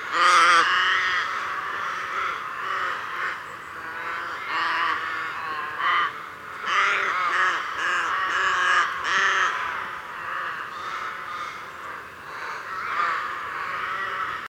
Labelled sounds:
Forest Raven (Corvus tasmanicus)
- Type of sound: call